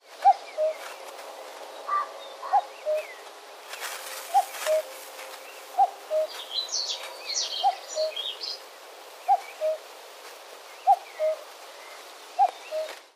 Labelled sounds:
Common Cuckoo (Cuculus canorus)
- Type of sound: song
- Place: Laoye Shan, Datong, Qinghai, China
- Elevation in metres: 2800
- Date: 2013-06-12 08:00